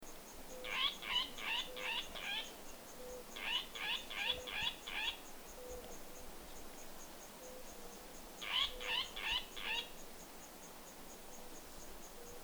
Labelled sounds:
Pale-bellied Tyrant-Manakin (Neopelma pallescens)
- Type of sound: song
- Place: Água Clara, Mato Grosso do Sul, Brazil
- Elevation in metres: 320
- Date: 2013-02-02 07:00